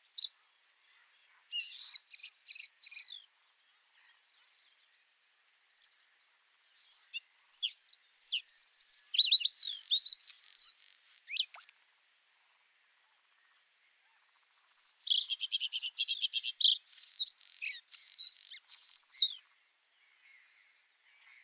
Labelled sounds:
Bluethroat (Luscinia svecica)
- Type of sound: song